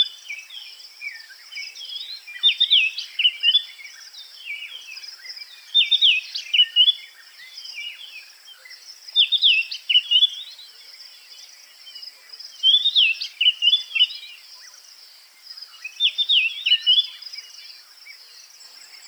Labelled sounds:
Spotted Palm Thrush (Cichladusa guttata)
- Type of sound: song
- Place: Paraa, Murchinson Falls National Park, NW Uganda, Uganda
- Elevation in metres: 650
- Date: 2015-03-12 06:30